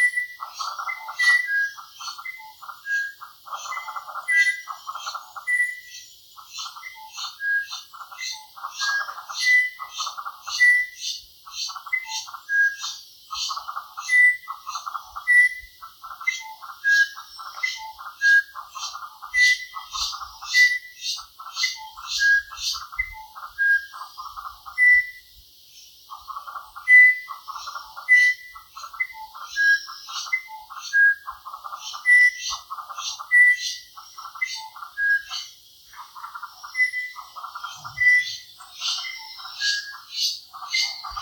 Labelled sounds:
Song Wren (Cyphorhinus phaeocephalus)